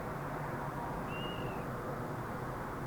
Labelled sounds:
Water Rail (Rallus aquaticus)
- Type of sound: nocturnal flight call
- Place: Lokeren, Oost-Vlaanderen, Vlaanderen, Belgium
- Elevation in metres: 10
- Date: 2020-06-01 01:26